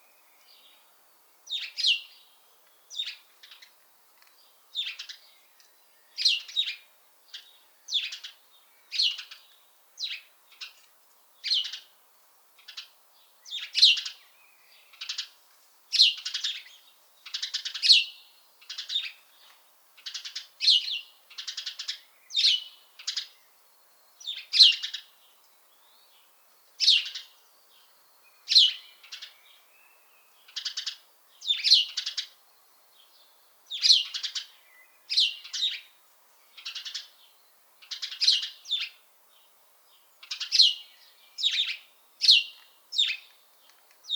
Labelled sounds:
House Sparrow (Passer domesticus)
- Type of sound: song